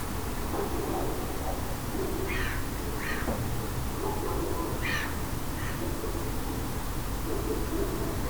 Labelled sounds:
Black-headed Gull (Chroicocephalus ridibundus)
- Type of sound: nocturnal flight call
- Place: Cuenca Alta del Manzanares (near Soto del Real), Madrid, Comunidad de Madrid, Spain
- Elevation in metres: 950
- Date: 2022-03-23 00:30